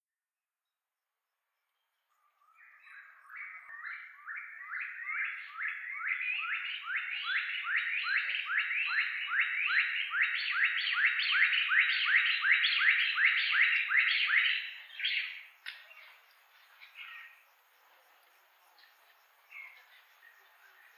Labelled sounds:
Stone Partridge (Ptilopachus petrosus)
- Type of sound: song
- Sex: female, male
- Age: adult, uncertain
- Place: Abca's Creek Lodge, Bintang, Gambia
- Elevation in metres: 10
- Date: 2020-02-14 19:15